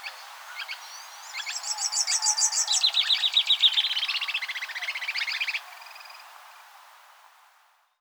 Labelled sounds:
Rufous-eared Brushfinch (Atlapetes rufigenis)
- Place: Sucre District (near Micuypampa), Celendín, Cajamarca, Peru
- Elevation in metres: 3800
- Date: 2023-12-04 16:30